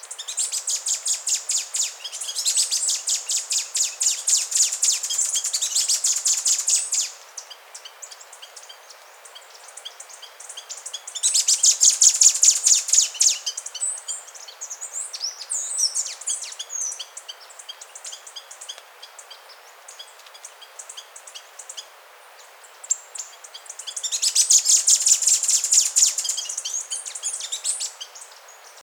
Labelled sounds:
Black-eared Hemispingus (Sphenopsis melanotis)
- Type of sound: song